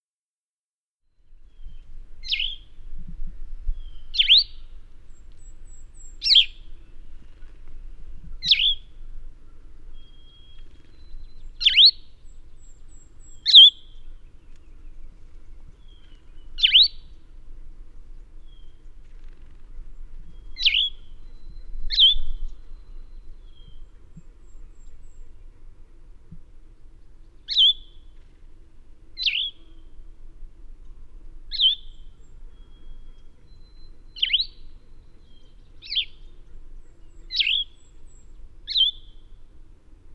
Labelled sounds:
Cassin's Vireo (Vireo cassinii)
- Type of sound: song
- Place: Fraser-Fort George C, Fraser-Fort George, British Columbia, Canada
- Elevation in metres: 900
- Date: 2018-05-12 09:30